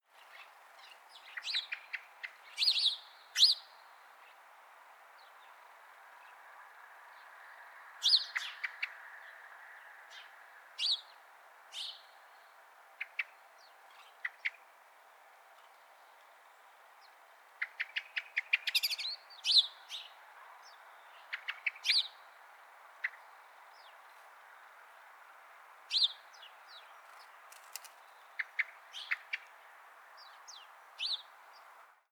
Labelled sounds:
House Sparrow (Passer domesticus)
- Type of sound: call
- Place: Ecublens, Ouest Lausannois District, Vaud, Switzerland
- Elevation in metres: 400
- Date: 2021-12-25 10:00